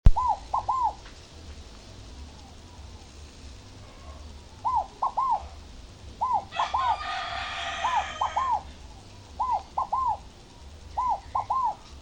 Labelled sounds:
Scaled Dove (Columbina squammata)
- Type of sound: song
- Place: Chivacoa, Bruzual, Yaracuy, Venezuela
- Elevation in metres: 300
- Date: 2016-09-25 15:37
- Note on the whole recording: Grabación sin modificar, anidando